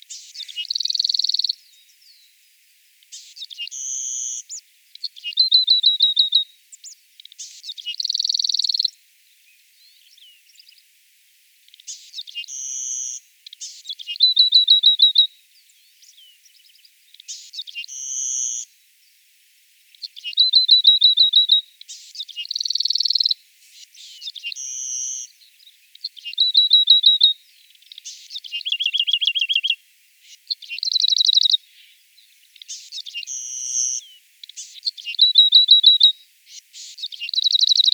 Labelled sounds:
Grass Wren (Cistothorus platensis)
- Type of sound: song
- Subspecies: hornensis
- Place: Desembocadura del rio Maipo, Chile
- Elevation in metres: 0
- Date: 2013-11-20 10:00
- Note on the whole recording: Raw file: STE-048 - chercán de las vegas.wav 24 bits